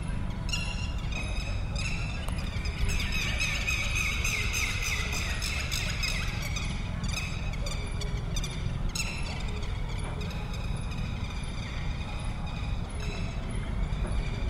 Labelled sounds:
Red-wattled Lapwing (Vanellus indicus)
- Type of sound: call